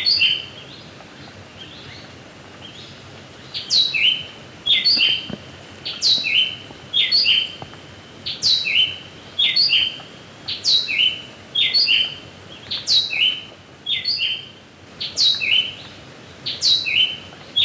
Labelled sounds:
Grey-breasted Wood Wren (Henicorhina leucophrys)
- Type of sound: song